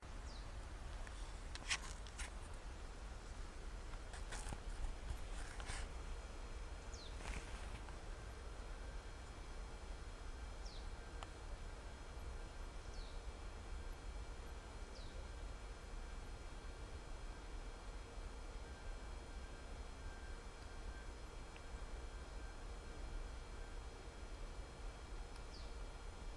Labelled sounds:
Marsh Tit (Poecile palustris)
- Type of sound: call
- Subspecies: palustris
- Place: Kęty Kryta Pływalnia (near Kęty), Oświęcim County, Lesser Poland Voivodeship, Poland
- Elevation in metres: 280
- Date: 2021-12-27 11:30
- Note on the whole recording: habitat: Forest by the river